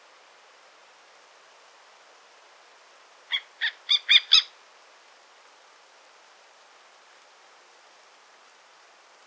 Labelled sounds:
Sandwich Tern (Thalasseus sandvicensis)
- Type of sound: flight call, nocturnal flight call
- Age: adult
- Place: Breskens, Sluis, Zeeland, Netherlands
- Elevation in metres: 0
- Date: 2022-04-24 00:45